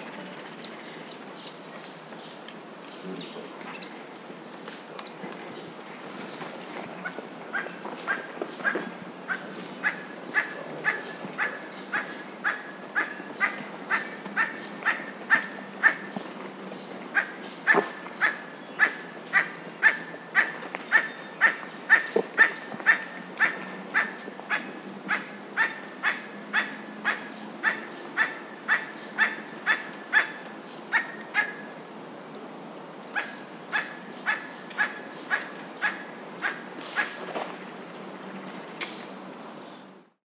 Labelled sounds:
Emerald Toucanet (Aulacorhynchus prasinus)
- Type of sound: song